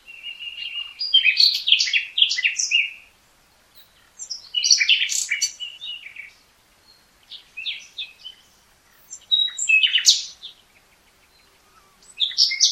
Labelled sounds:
Common Nightingale (Luscinia megarhynchos)
- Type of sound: song